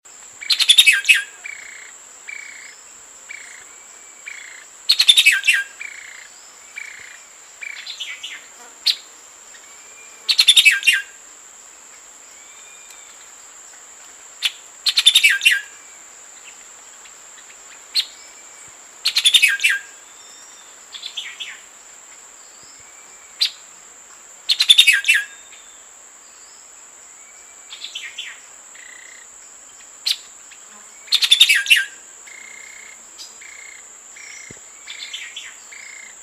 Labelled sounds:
Velvet-fronted Grackle (Lampropsar tanagrinus)
- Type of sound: song
- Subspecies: guianensis
- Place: Caño Colorado, Monagas, Venezuela
- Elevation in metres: 20
- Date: 2009-03-17